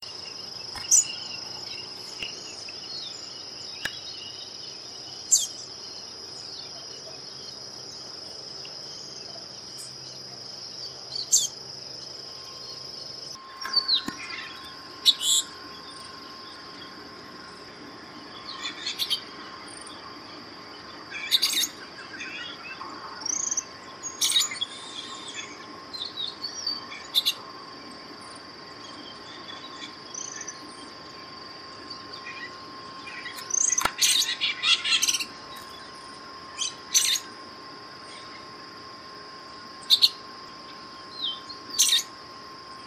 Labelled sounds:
Silver-beaked Tanager (Ramphocelus carbo)
- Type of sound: song
- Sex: male
- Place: Setor Samambaia, mata seca, perto da UFG-Agronomia, Goiânia-Goiás, Brazil
- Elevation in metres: 750
- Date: 2018-12-20 6:55